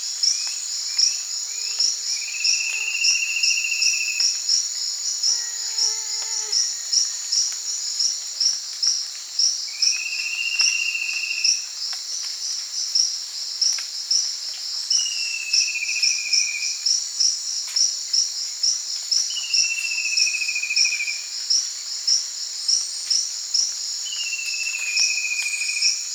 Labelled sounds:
Trilling Gnatwren (Ramphocaenus melanurus)
- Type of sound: song